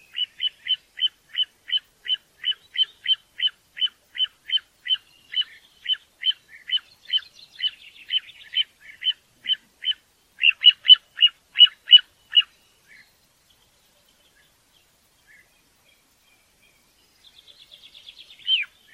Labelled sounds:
Little Ringed Plover (Charadrius dubius)